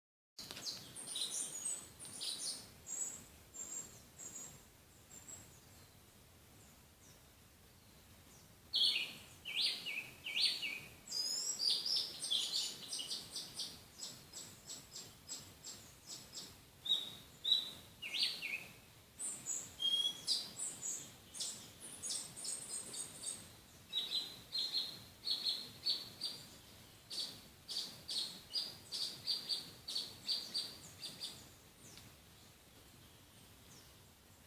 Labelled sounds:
Yellow-legged Thrush (Turdus flavipes)
- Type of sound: song
- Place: Santa Bárbara do Leste, Santa Bárbara do Leste, Minas Gerais, Brazil
- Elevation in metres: 1400
- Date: 2015-01-25 11:30
- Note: vocalizando empoleirado numa arvore alta - 1300 metros de elevação